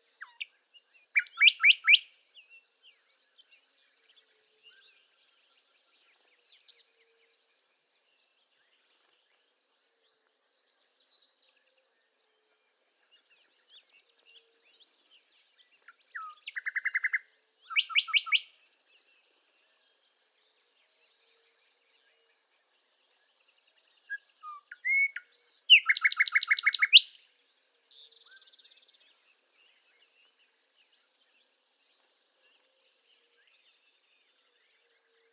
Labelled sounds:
Sinaloa Wren (Thryophilus sinaloa)
- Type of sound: song